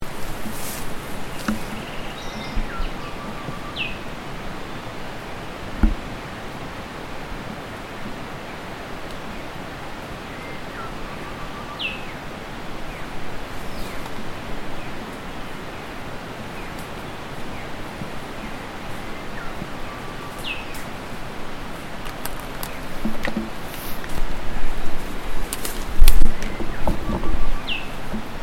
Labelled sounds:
Antioquia Wren (Thryophilus sernai)
- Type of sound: song
- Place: Liborina, Antioquia, Colombia
- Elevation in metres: 440
- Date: 2017-06-20 09:00
- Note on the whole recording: Male heard in riparian vegetation near a cliff adyacent to the Cauca river. Recording distance was 10 meters. Cut was amplified (6 db)